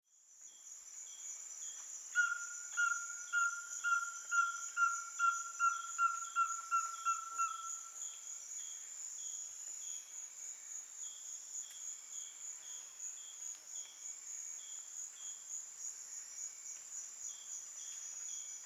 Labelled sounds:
Rusty-belted Tapaculo (Liosceles thoracicus)
- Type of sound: song
- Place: Tupana lodge, Amazonas, Brazil
- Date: 2009-07-12